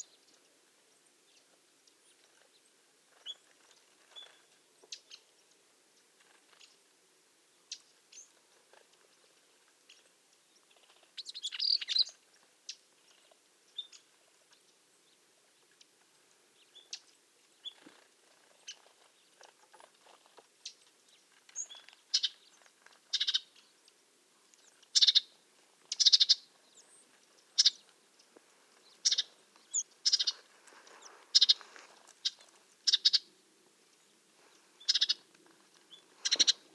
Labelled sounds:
House Wren (Troglodytes aedon)